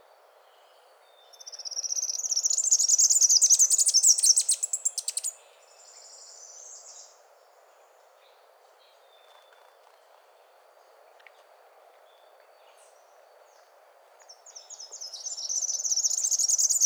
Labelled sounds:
Three-striped Warbler (Basileuterus tristriatus)
- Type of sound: song
- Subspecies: daedalus
- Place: Pichincha: ridge between Río Mindo and Río Nambillo, 3 km SE Mindo, Ecuador
- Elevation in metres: 1600
- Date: 2023-01-10 09:00